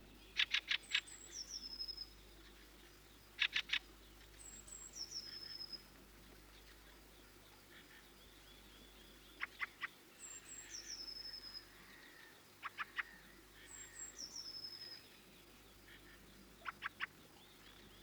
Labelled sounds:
Fieldfare (Turdus pilaris)
- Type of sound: call
- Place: Falun, Dalarna, Sweden
- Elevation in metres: 200
- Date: 1979-04-27 04:00